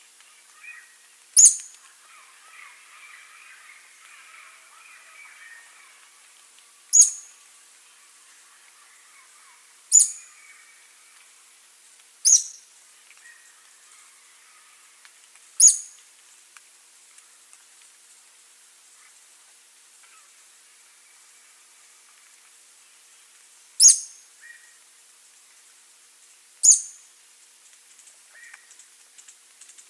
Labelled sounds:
Slaty Gnateater (Conopophaga ardesiaca)
- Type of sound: call